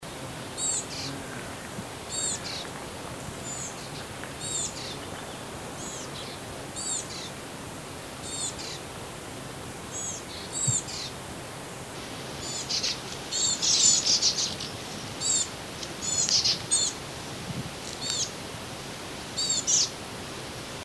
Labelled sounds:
Willow Tit (Poecile montanus)
- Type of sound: call
- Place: Akio, Finland
- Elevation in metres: 2
- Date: 1982-06-29
- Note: Ref. tape B 458-499